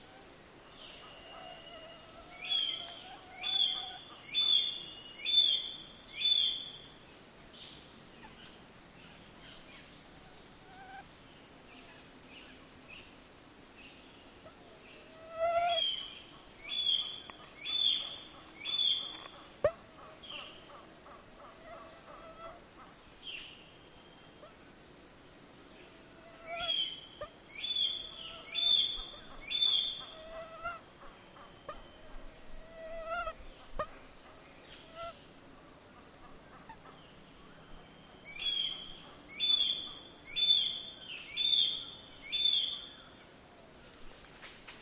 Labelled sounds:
Variable Goshawk (Accipiter hiogaster)
- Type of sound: call
- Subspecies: mortyi
- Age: juvenile
- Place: East Morotai, Morotai Island, North Maluku, Indonesia
- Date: 2014-06-30 10:05
- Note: Call (begging call ?) of a percheed (already flying) juvenile. Adult also seen nearby. In patchy area with logged forest, second growth and clearings